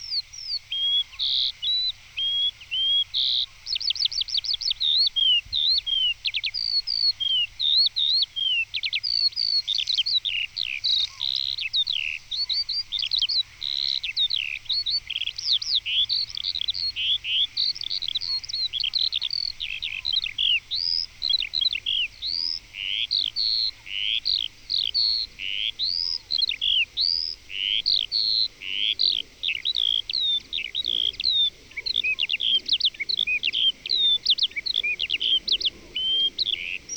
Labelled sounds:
Eurasian Skylark (Alauda arvensis)
- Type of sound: song